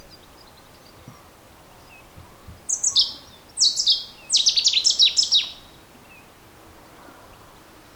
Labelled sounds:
Cetti's Warbler (Cettia cetti)
- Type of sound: call
- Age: adult
- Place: Ribeira do Almargem, Tavira, Faro, Portugal
- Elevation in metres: 0
- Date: 2020-04-01 08:00